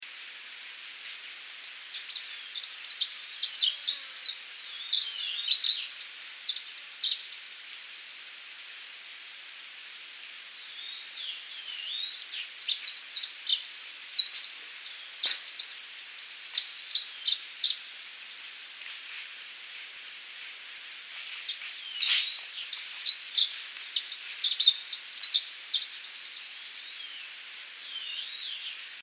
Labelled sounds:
Warbling White-eye (Zosterops japonicus)
- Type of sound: song
- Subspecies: montanus
- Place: Mount Kerinci, West Sumatra, Sumatra, Indonesia
- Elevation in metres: 2500
- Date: 2016-07-04 13:12